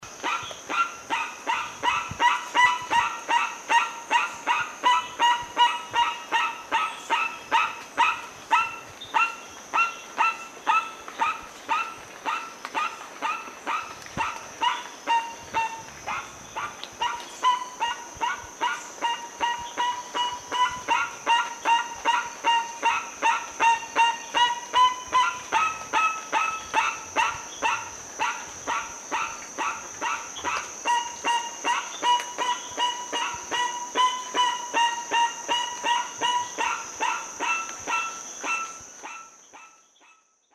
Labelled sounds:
Baudo Guan (Penelope ortoni)
- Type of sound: alarm call
- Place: Reserva Los Cedros, Imbabura, Ecuador
- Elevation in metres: 1450
- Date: 2008-06-19 15:30
- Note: After being discovered, the bird sat on a low perch and gave this call for about 20 minutes before it flushed